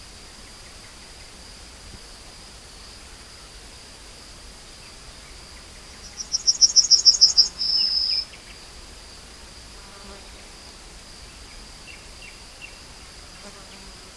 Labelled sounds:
Yellowhammer (Emberiza citrinella)
- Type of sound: song